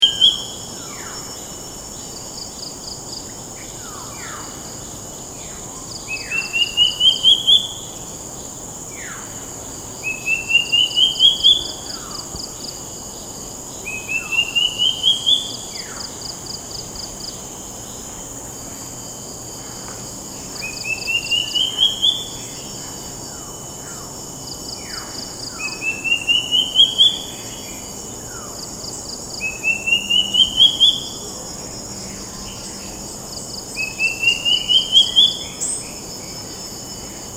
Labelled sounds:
Square-tailed Drongo-Cuckoo (Surniculus lugubris)
- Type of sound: song
- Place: Dairy Farm Nature Park, Singapore
- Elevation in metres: 50
- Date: 2018-05-01 08:32